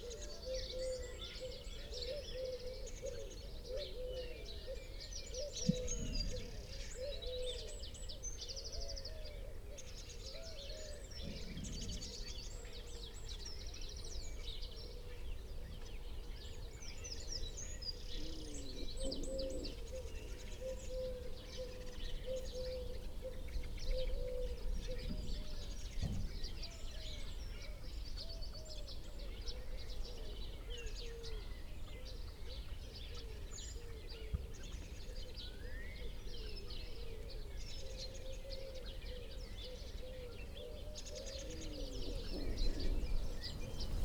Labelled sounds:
Common Wood Pigeon (Columba palumbus)